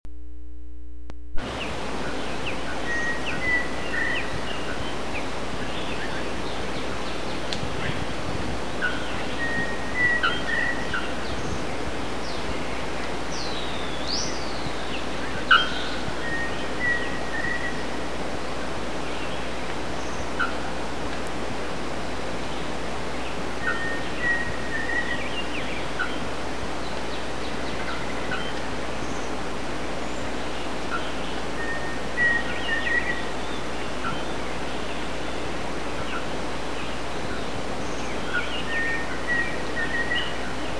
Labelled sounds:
Pheasant Cuckoo (Dromococcyx phasianellus)
- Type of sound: song
- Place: Serra do Capitão, Itacaré, Bahia, Brazil
- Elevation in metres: 100
- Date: 2007-08-26 9:32
- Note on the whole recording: Bird not seen. Edge of secondary forest by a small lake